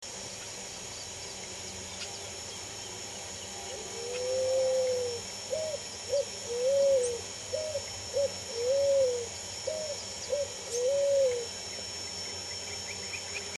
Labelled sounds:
Picazuro Pigeon (Patagioenas picazuro)
- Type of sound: song
- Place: Arroyo Campanero Chico, Lavalleja, Uruguay
- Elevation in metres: 00
- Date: 2006-09-07 8:15
- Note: In Uruguayan books,this species is named Columba Picazuro